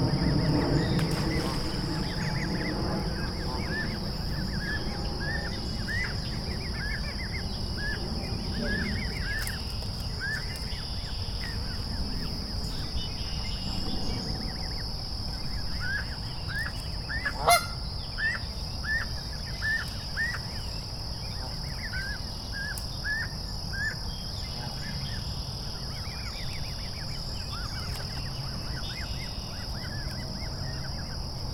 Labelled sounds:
Canada Goose (Branta canadensis)
- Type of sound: begging call